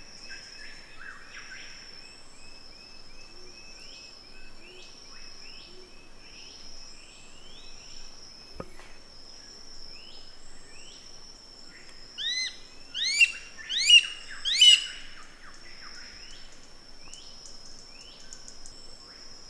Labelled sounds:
Variable Goshawk (Accipiter hiogaster)
- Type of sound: call